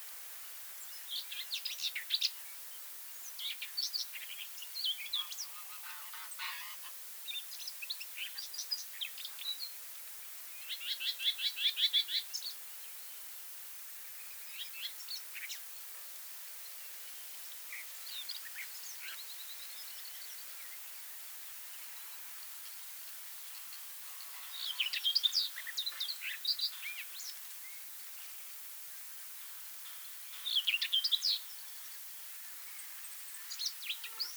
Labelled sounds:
Common Whitethroat (Curruca communis)